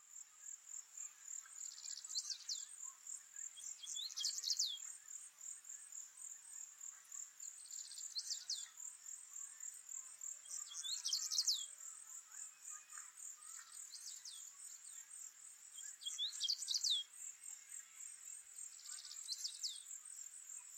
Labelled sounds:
Gosling's Bunting (Emberiza goslingi)
- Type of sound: song
- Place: Campement Kangaba, Koulikoro, Mali
- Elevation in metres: 400
- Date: 2016-01-09 18:30
- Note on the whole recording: Two birds singing, at dusk